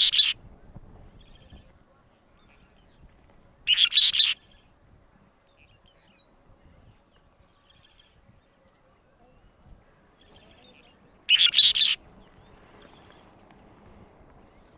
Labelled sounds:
Taita Fiscal (Lanius dorsalis)
- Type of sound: song